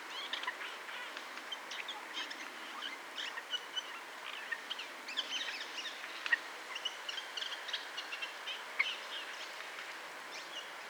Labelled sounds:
Eurasian Jay (Garrulus glandarius)